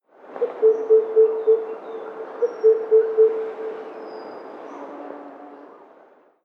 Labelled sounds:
Himalayan Cuckoo (Cuculus saturatus)
- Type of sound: song
- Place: Lalitpur (near Godawari), Bagmati, Central Development Region, Nepal
- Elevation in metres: 1775
- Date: 2023-03-26 17:43